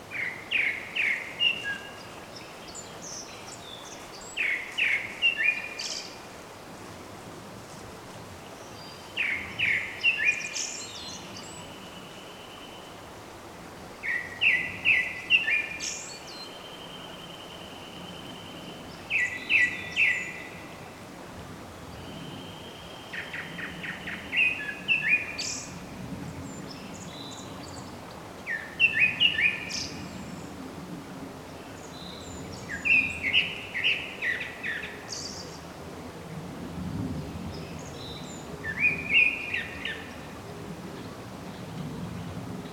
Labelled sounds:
Grey-backed Thrush (Turdus hortulorum)
- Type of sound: song